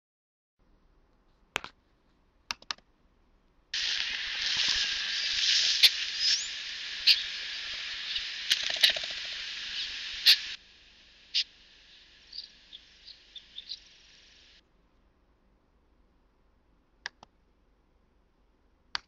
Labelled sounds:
Common Snipe (Gallinago gallinago)
- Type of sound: flight call
- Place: Tofol, Kosrae, Micronesia
- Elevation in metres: 10
- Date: 2014-11-04 12:00